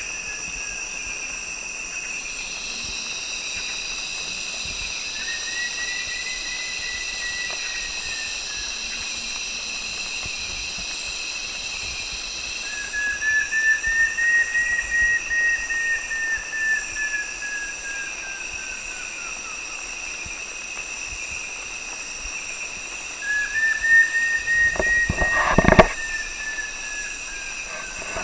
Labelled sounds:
Chocolate-backed Kingfisher (Halcyon badia)
- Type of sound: song